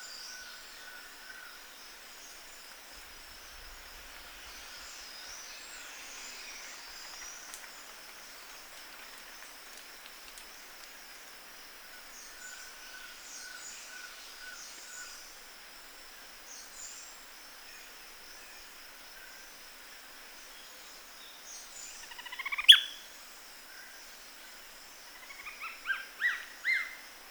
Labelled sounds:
Greyish Mourner (Rhytipterna simplex)
- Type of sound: canto